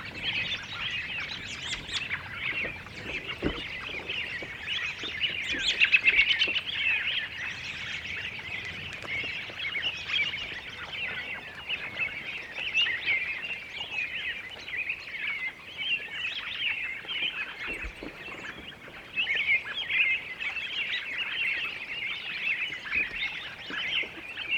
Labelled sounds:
American Robin (Turdus migratorius)